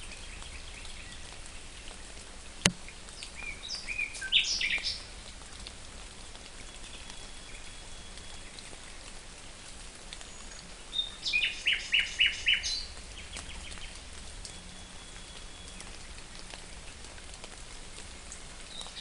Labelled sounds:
Common Nightingale (Luscinia megarhynchos)